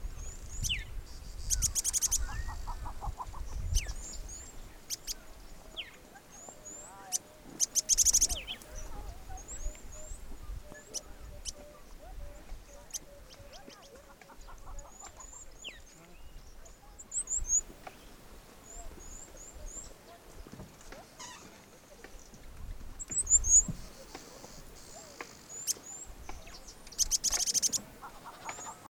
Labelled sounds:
Red-cheeked Cordon-bleu (Uraeginthus bengalus)
- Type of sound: call